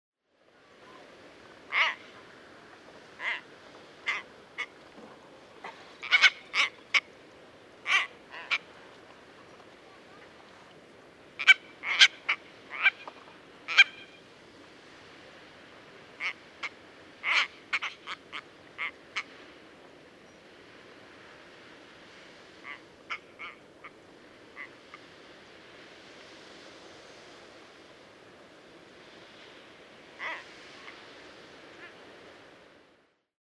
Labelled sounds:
Red-tailed Tropicbird (Phaethon rubricauda)
- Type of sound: call
- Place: Nosy Ve, Toliara, Madagascar
- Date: 2012-10-18 10:00